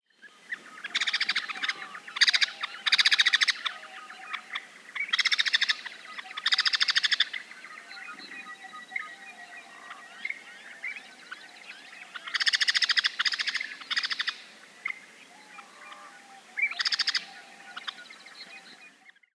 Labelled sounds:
Chestnut-crowned Babbler (Pomatostomus ruficeps)
- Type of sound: call
- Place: White Cliffs, Central Darling Shire Council, New South Wales, Australia
- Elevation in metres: 160
- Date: 2020-08-25 06:00